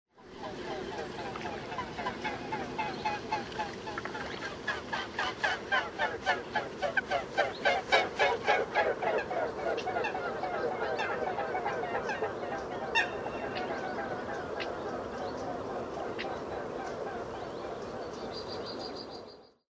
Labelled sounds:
Mute Swan (Cygnus olor)
- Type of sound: wing noise
- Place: Réserve Naturelle Du Haut Geer (near Geer), Liège, Wallonie, Belgium
- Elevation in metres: 130
- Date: 2021-08-11 08:30